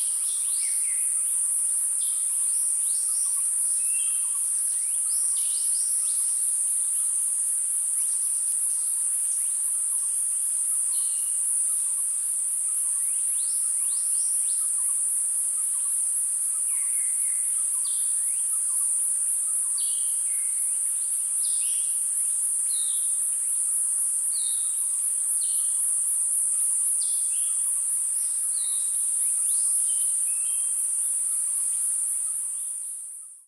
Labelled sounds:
Scarlet Minivet (Pericrocotus speciosus)
- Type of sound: subsong